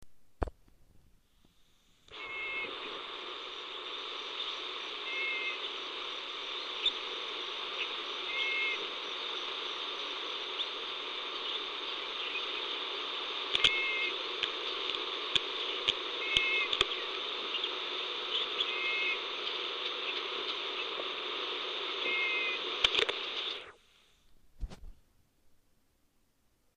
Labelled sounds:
Little Rush Warbler (Bradypterus baboecala)
- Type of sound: alarm call
- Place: Island Lake, Wilderness, S Cape, South Africa
- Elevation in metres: 80
- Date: 2011-05-05